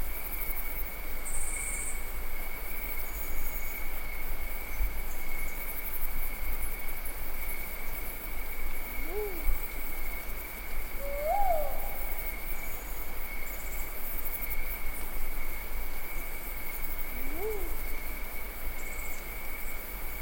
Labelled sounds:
African Wood Owl (Strix woodfordii)
- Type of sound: call